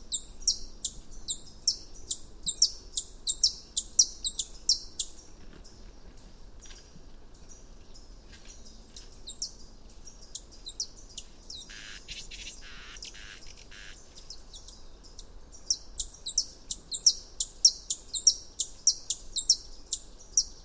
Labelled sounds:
Mexican Violetear (Colibri thalassinus)
- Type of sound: song